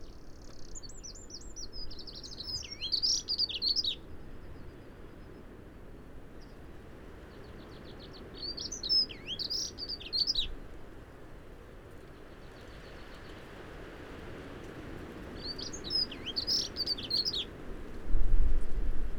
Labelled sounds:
Dunnock (Prunella modularis)
- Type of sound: song
- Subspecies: occidentalis
- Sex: male
- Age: adult
- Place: Ryedale District, (near West Lutton), North Yorkshire, England, United Kingdom
- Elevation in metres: 100
- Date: 2021-03-26 07:31